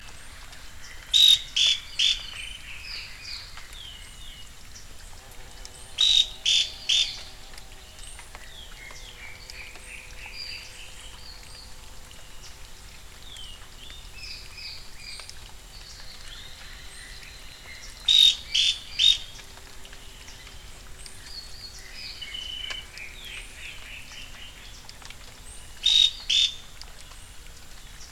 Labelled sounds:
Scale-crested Pygmy Tyrant (Lophotriccus pileatus)
- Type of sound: call
- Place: Ministerio road, Napo, Ecuador
- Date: 2006-02-15 16:30
- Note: ID certainty 100%. (Archiv. tape 192 side A track 34 seq. A)